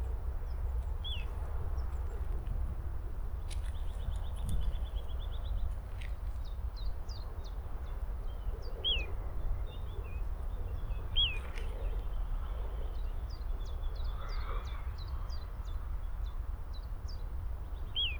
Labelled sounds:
Little Ringed Plover (Charadrius dubius)